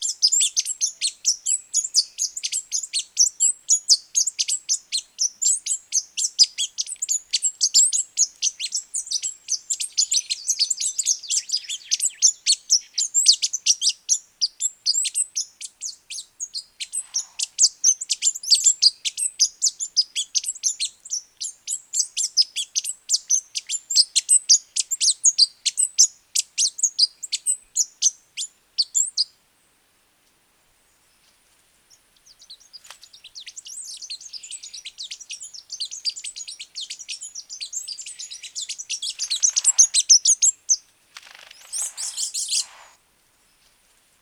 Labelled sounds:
Plushcap (Catamblyrhynchus diadema)